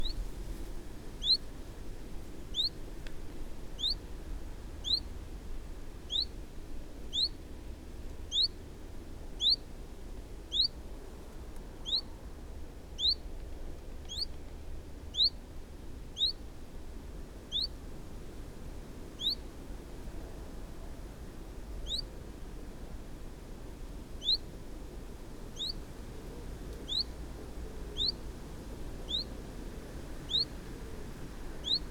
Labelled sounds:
Common Chiffchaff (Phylloscopus collybita)
- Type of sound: call
- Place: Ryedale District (near East Lutton), North Yorkshire, England, United Kingdom
- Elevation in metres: 90
- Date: 2013-09-07 08:02